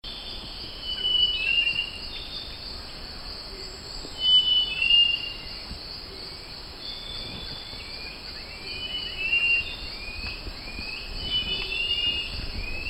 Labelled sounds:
Tawny-crowned Greenlet (Tunchiornis ochraceiceps)
- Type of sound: song
- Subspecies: lutescens
- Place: Machadinho d'Oeste, Rondônia, Brazil
- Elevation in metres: 90
- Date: 2014-02-08 10:00